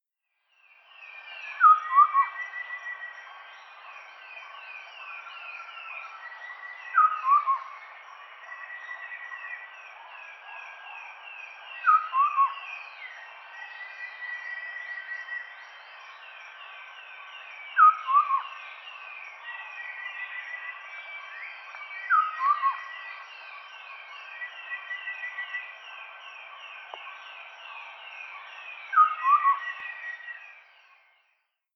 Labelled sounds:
Sunda Scimitar Babbler (Pomatorhinus bornensis)
- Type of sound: song
- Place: nr. Lesan Protection Forest, Kabupaten Berau, Kalimantan Timur, Indonesia
- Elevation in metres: 90
- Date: 2019-07-15 07:00